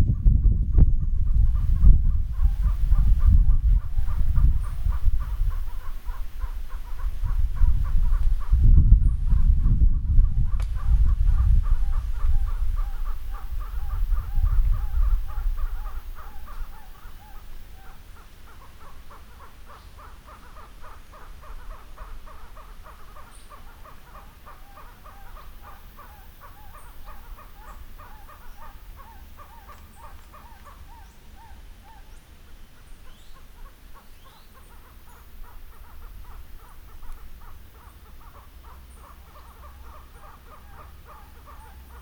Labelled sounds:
Slaty-tailed Trogon (Trogon massena)
- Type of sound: song